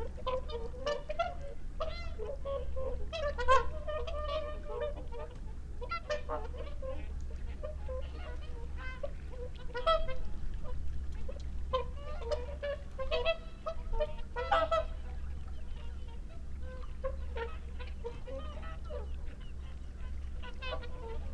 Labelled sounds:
Whooper Swan (Cygnus cygnus)